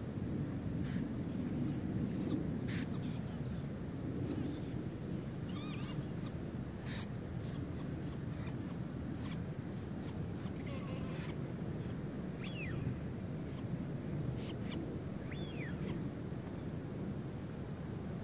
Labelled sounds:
Redwing (Turdus iliacus)
- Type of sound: nocturnal flight call